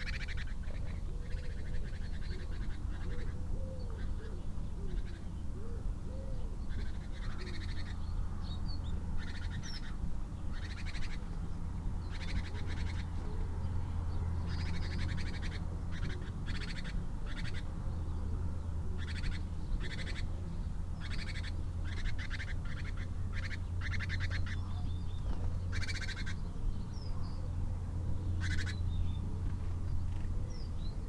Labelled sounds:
Great Tit (Parus major)
- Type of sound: call